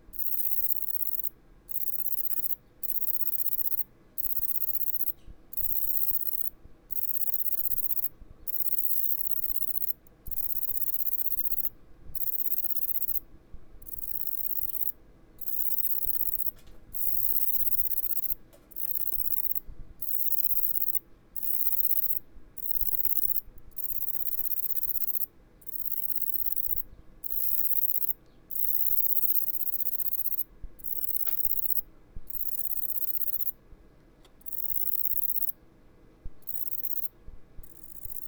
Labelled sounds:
Bicolorana bicolor
- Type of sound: calling song